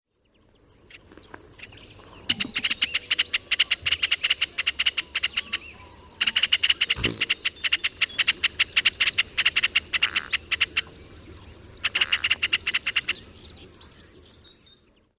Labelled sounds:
Ringed Kingfisher (Megaceryle torquata)
- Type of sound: song, song in flight
- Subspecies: torquata
- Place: Manabí: La Segua marsh (Chone lakes), Ecuador
- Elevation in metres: 20